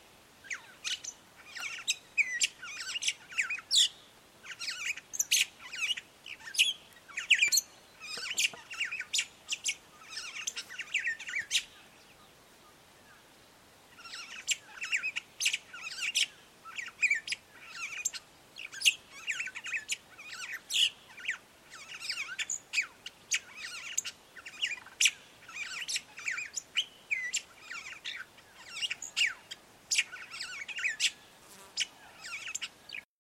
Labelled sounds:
Cape Starling (Lamprotornis nitens)
- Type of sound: song